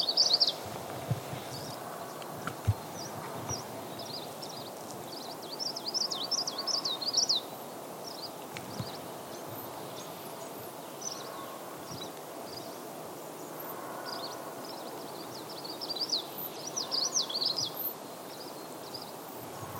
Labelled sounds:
Two-barred Warbler (Phylloscopus plumbeitarsus)
- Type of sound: song